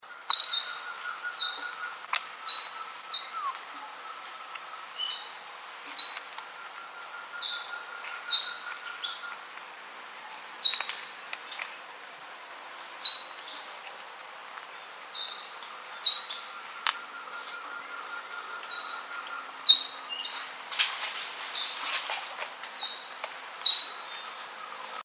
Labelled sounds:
Painted Manakin (Machaeropterus eckelberryi)
- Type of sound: song
- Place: Morro de Calzada, San Martin, Peru
- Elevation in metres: 900
- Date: 2003-08-19 07:30
- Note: Probably after playback from an individual (probably the same as one of the birds in XC170141) in low-canopy Melastome growth on low ridge on flank of mountain